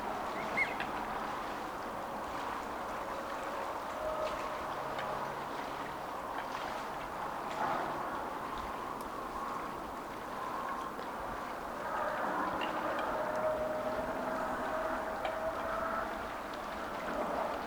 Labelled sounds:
American Coot (Fulica americana)
- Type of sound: call